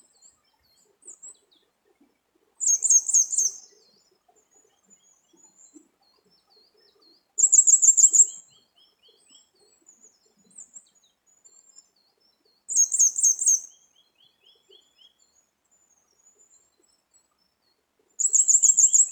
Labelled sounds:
Grey Wagtail (Motacilla cinerea)
- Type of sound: song